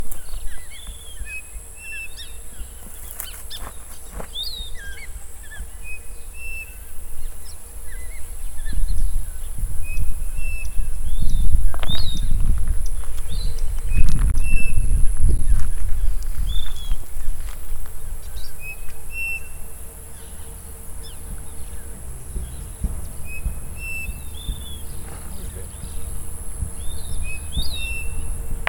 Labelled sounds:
Striped Cuckoo (Tapera naevia)
- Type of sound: song
- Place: Fields near Dos Brazos Osa Peninsula, Costa Rica
- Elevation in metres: 30
- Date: 2020-03-06 16:00